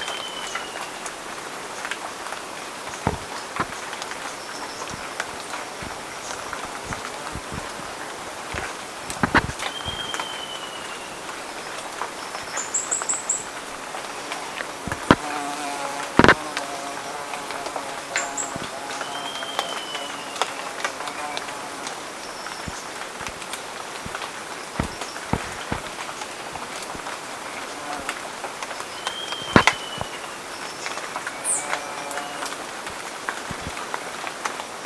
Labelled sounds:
Slaty-crowned Antpitta (Grallaricula nana)
- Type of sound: song